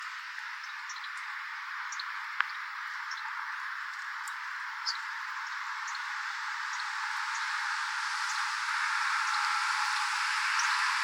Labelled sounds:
Yellowhammer (Emberiza citrinella)
- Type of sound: call, flight call
- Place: Bobingen / Schwettinger -in Bayern, Germany
- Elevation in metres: 516
- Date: 2019-09-23